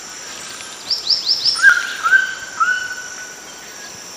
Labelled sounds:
Plain Xenops (Xenops minutus)
- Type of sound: song
- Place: Presidente Figueiredo, Amazonas, Brazil
- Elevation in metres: 70
- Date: 2019-08-03 8:28